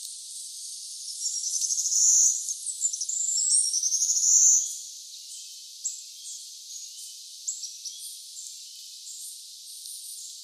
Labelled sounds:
Choco Warbler (Myiothlypis chlorophrys)
- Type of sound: song
- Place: Un Poco del Choco, Pichincha, Ecuador
- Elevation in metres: 1700
- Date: 2015-02-10 10:30